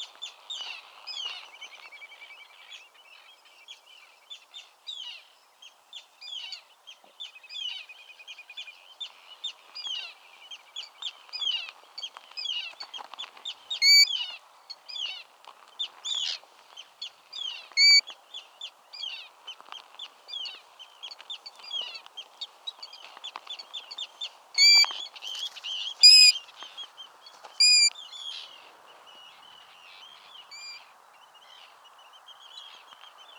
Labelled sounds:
European Golden Plover (Pluvialis apricaria)